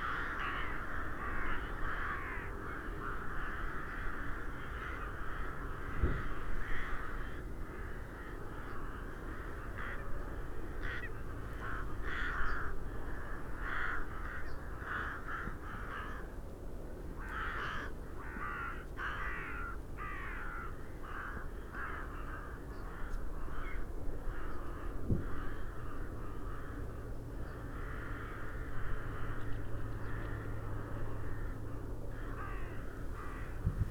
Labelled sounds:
Rook (Corvus frugilegus)